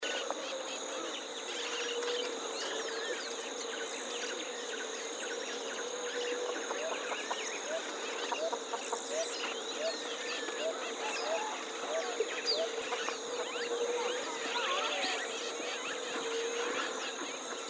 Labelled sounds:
Plain-breasted Ground Dove (Columbina minuta)
- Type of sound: song
- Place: Quebrada Upaquihua, San Martin dept., Peru
- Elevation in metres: 420
- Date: 2013-06-18 07:30